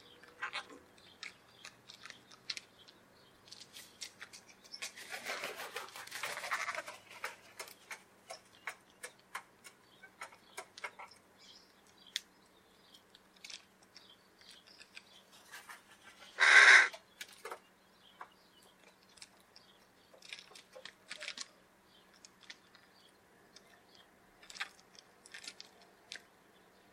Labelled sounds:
Hooded Crow (Corvus cornix)